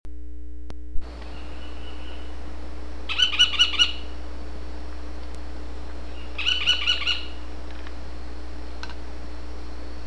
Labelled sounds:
White-eyed Foliage-gleaner (Automolus leucophthalmus)
- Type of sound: alarm call
- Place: Fazenda Canta Galo, Taboquinhas, Itacaré, Bahia, Brazil